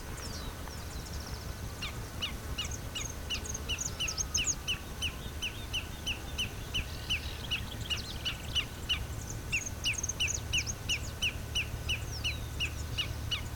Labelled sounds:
Lesser Yellowlegs (Tringa flavipes)
- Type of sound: alarm call, call, flight call
- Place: Arroyo Ludueña, Funes, Santa Fe, Argentina
- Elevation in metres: 20
- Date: 2021-12-19 07:59
- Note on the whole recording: Individuo vocalizando en primera instancia dentro del Arroyo Ludueña y luego volando Individual vocalizing inside Ludueña river and then flying